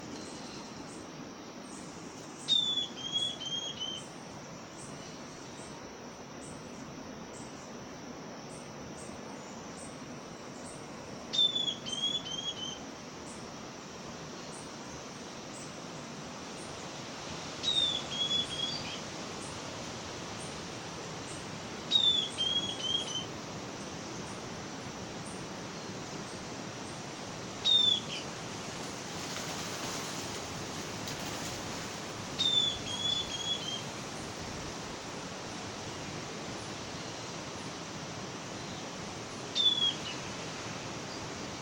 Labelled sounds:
Southern Beardless Tyrannulet (Camptostoma obsoletum)
- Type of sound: song
- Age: adult
- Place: El Valle de Antón, Coclé Province, Panama
- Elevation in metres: 600
- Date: 2022-01-18 09:01
- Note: Wind in background